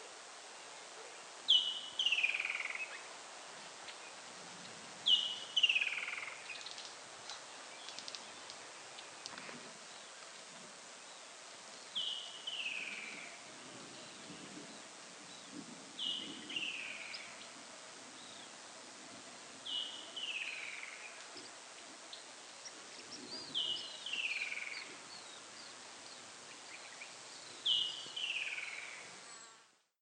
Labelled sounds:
Woodland Kingfisher (Halcyon senegalensis)
- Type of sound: song